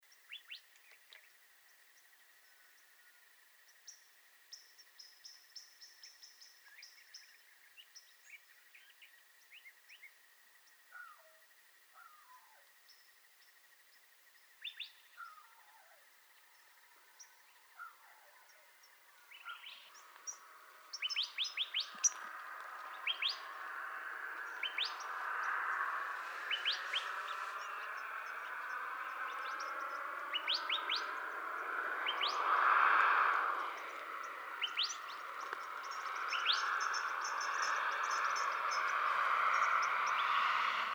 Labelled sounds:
Curve-billed Thrasher (Toxostoma curvirostre)
- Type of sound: call
- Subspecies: palmeri
- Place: Double Adobe, Cochise County, Arizona, United States
- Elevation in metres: 1200
- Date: 2016-10-23 05:52
- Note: 1st recording of morning, distant No 1 and closer No 2 (some 4-note calls like a mix of E & W); palmeri in general; 2nd recording is XC616935; RV park is about 3.5 miles west of the dot on the map (Double Adobe is a spread out place)